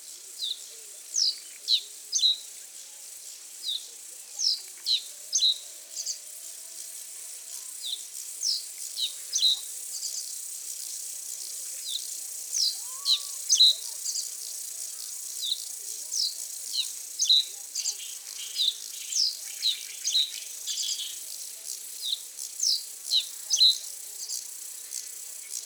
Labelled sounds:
Common Reed Bunting (Emberiza schoeniclus)
- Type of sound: song
- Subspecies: pallidior
- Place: Torma Lake, Buryatia, Russian Federation
- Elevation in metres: 550
- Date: 2019-06-24 10:30